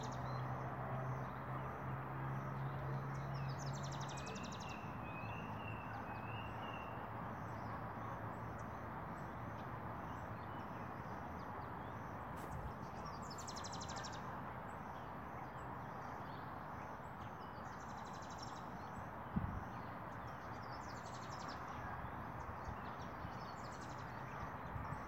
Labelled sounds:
Klaas's Cuckoo (Chrysococcyx klaas)
- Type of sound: call
- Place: Nairobi, Nairobi County, Kenya
- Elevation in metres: 1800
- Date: 2017-05-07 15:07
- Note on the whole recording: It's the bird with 3 calls which come after a bit of a wait